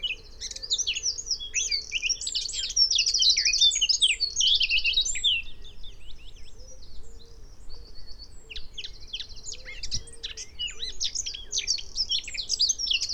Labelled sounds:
Eurasian Blackcap (Sylvia atricapilla)
- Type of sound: song